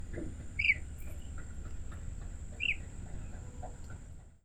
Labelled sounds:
Blue-cheeked Bee-eater (Merops persicus)
- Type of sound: flight call
- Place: East Khwar, Salalah, Oman
- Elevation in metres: 0
- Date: 2018-11-17 08:50